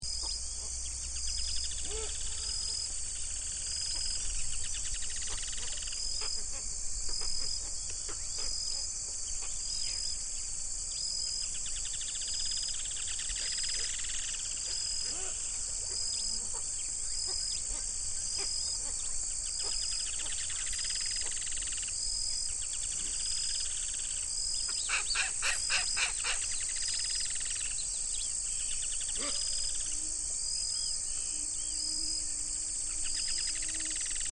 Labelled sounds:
Yellow-chinned Spinetail (Certhiaxis cinnamomeus)
- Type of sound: song
- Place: Reserva Ecológica de Guapi Açu (REGUA), RJ, Brazil
- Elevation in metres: 30
- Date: 2011-11-12 05:33
- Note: Typical "bouncing ball" trills. At the wetland pond near the volunteer dorms and lodge